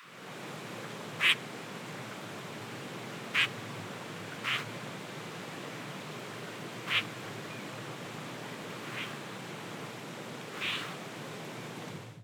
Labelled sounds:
Torrent Duck (Merganetta armata)
- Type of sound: Territorial sound as encountering another duck
- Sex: male
- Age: adult
- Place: Gachetá, Cundinamarca, Colombia
- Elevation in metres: 1745
- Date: 2024-02-18 12:30
- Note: This audio is a fragment edited for "Merganetta - A Short Film", a documentary by colombian audiovisual artist León Felipe Jiménez. It has been panned and I used a moderate high pass filter and an agressive low pass filter, nevertheless I was careful to use these filters only til the point they wouldn't change the tone of the duck's sound. This quacking corresponds to a male duck leading the female and 1 offspring river upwards, the male went first to explore as they perceived the presence of another duck (a toy of a duck we used to call their attention). The male would make this noise as he approached the intruder fake duck. Though the male seemed to be concerned about the intruder's presence, he wasn't scared